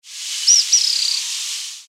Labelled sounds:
Straneck's Tyrannulet (Serpophaga griseicapilla)
- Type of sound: song
- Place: Acambuco, Tartagal, Salta, Argentina
- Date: 2005-10-08